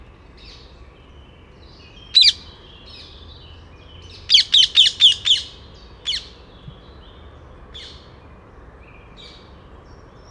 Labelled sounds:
Rose-ringed Parakeet (Psittacula krameri)
- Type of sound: call
- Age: adult
- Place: Le Havre, Seine-Maritime, Normandie, France
- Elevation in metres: 80
- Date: 2021-05-07 14:30
- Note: Dodotronic parabolic stereo mic (2X AOM5024) + Tascam DR05X